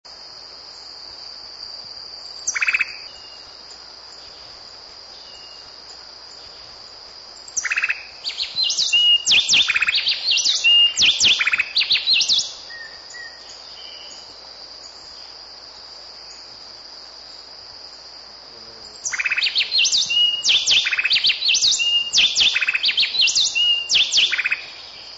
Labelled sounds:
Bay Wren (Cantorchilus nigricapillus)
- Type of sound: song & duet
- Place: Upper road, near Pinas, El Oro, Ecuador
- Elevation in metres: 900
- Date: 1990-07-14
- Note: scores for a single (repeated) phrase of the duet